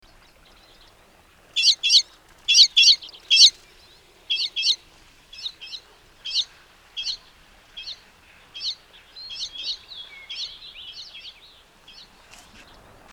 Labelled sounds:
Arctic Redpoll (Acanthis hornemanni)
- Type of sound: call
- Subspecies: exilipes
- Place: Safety Sound, Nome Census Area, Alaska, United States
- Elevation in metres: 0
- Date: 2013-05-24 13:10
- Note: group #2. Natural vocalizations; calls from one of a group of three birds flying over a small patch of willows just off the ocean